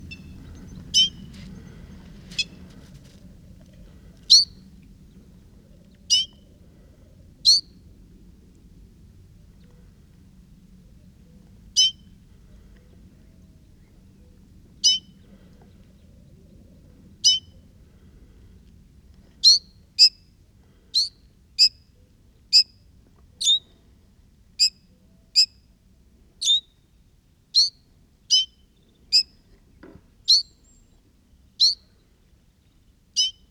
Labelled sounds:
Citril Finch (Carduelis citrinella)
- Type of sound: call
- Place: Arrondissement de Die (near Saint-Agnan-en-Vercors), Drôme, Auvergne-Rhône-Alpes, France
- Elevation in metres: 800
- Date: 2021-06-26 07:09
- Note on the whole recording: A male perched uttering different kinds of calls